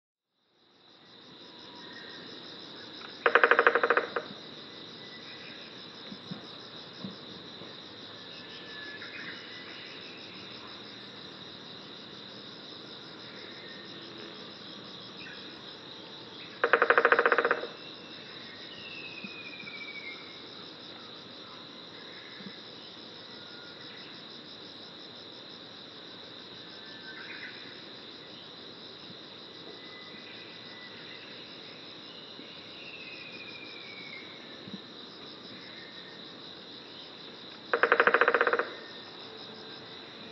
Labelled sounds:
Okinawa Woodpecker (Dendrocopos noguchii)